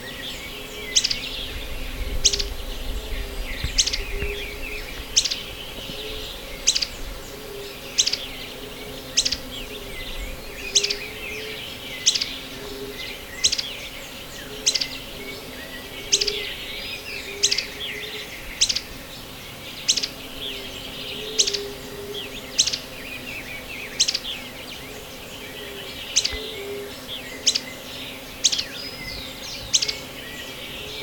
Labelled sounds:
White-throated Tyrannulet (Mecocerculus leucophrys)
- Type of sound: dawn song